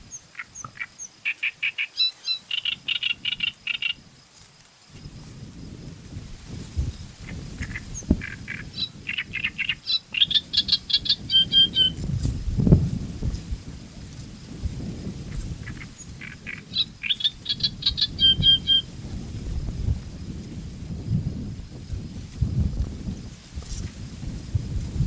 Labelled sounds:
Great Reed Warbler (Acrocephalus arundinaceus)
- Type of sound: song
- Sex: male
- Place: Versailleux, Ain, Auvergne-Rhône-Alpes, France
- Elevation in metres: 280
- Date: 2021-05-08 14:30